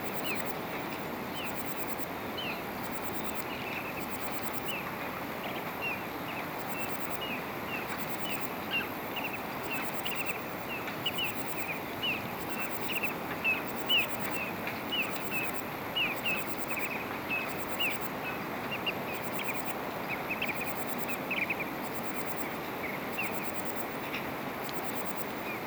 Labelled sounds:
Ruddy Turnstone (Arenaria interpres)
- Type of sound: flight call, nocturnal flight call
- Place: Ouessant, Finistère, Bretagne, France
- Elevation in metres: 30
- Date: 2020-08-17 01:00